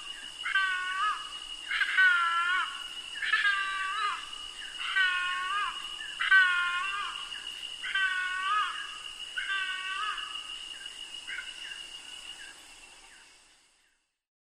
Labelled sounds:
Black-casqued Hornbill (Ceratogymna atrata)
- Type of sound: call